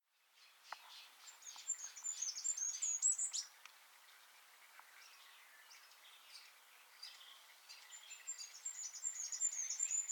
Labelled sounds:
Goldcrest (Regulus regulus)
- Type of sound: song
- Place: Gurranabraher, Cork City, County Cork, Ireland
- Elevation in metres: 70
- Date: 2022-03-05 11:37
- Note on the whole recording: Persistent crystallised song from an unseen Goldcrest, presumably a male, in a small suburban garden. Apart from a slight high pass filter applied below 2kHz, to minimise background urban drone, the recording is unaltered